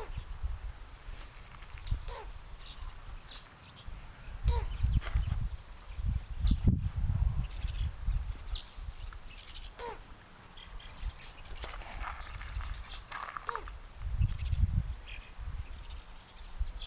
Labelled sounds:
Red-knobbed Coot (Fulica cristata)
- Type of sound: imitation